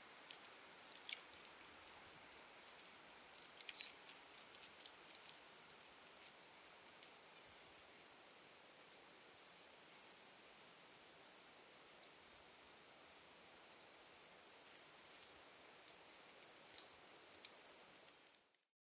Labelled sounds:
Brown Creeper (Certhia americana)